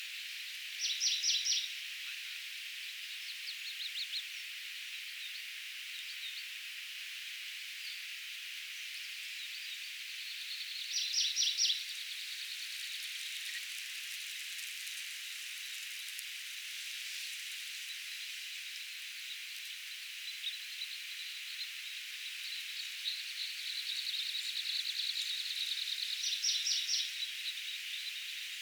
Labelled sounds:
Dusky Warbler (Phylloscopus fuscatus)
- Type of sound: song
- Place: Baikal Ringing Station, Tankhoy, Irkutsk, Russian Federation
- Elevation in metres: 440
- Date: 2018-06-06 06:41